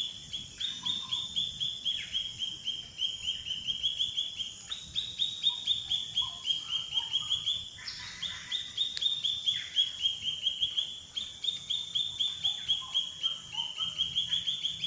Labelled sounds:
Scaly-throated Leaftosser (Sclerurus guatemalensis)
- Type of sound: song